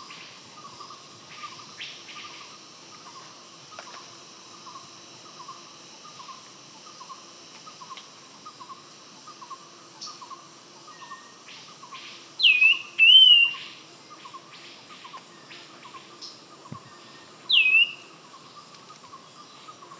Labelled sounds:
Streaked Wren-Babbler (Gypsophila brevicaudata)
- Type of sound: call